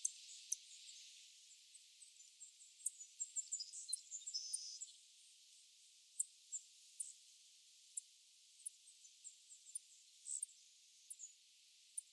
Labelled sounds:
Savannah Sparrow (Passerculus sandwichensis)